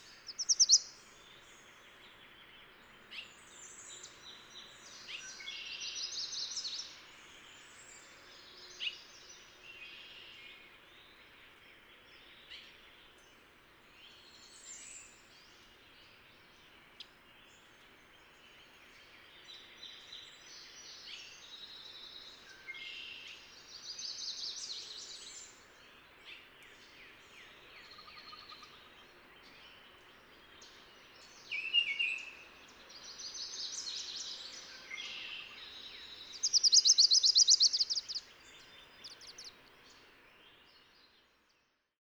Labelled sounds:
Wilson's Warbler (Cardellina pusilla)